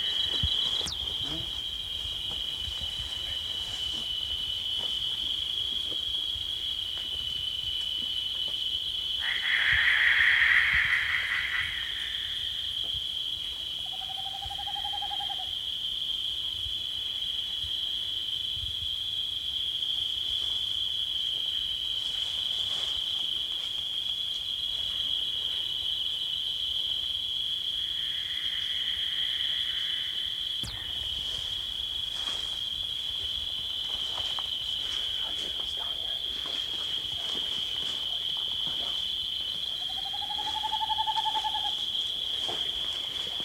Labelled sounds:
'Santa Marta' Screech-Owl (Megascops sp)
- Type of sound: song